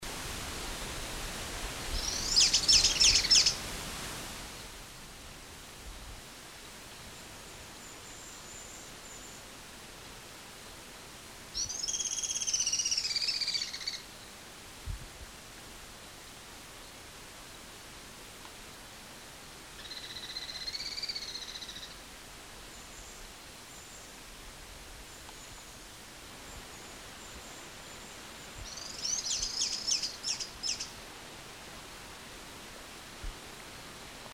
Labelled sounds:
White-banded Tyrannulet (Mecocerculus stictopterus)
- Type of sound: song
- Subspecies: stictopterus
- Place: Hacienda Las Cruces, area La Ceja-Toche, Mpio Ibague, Tolima, Colombia
- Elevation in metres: 2500
- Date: 1998-06-20 08:00